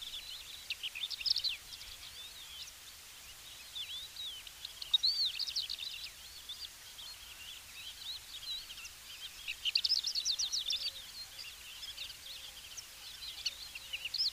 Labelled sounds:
Greater Short-toed Lark (Calandrella brachydactyla)
- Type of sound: song